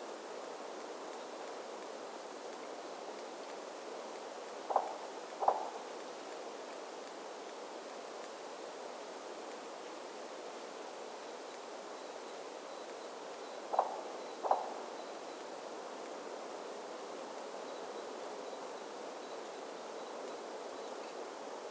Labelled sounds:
Cinnabar Boobook (Ninox ios)
- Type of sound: song